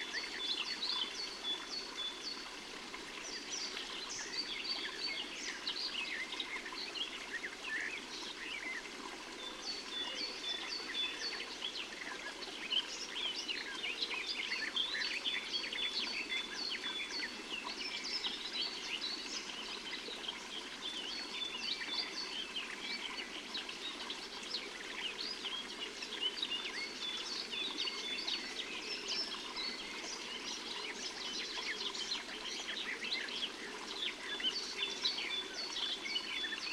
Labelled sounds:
Garden Warbler (Sylvia borin)
- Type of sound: song